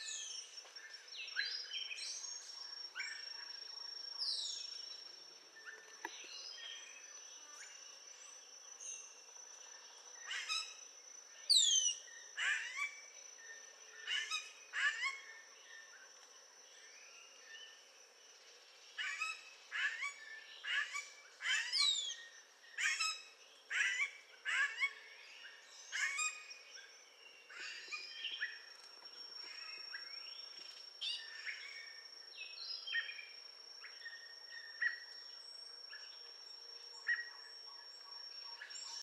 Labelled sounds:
Swainson's Thrush (Catharus ustulatus)